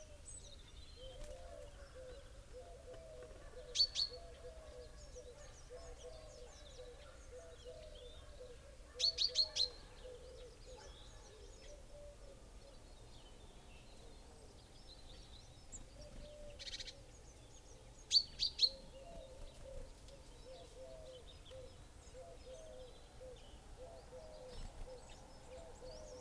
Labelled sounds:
Common Chaffinch (Fringilla coelebs)
- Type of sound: call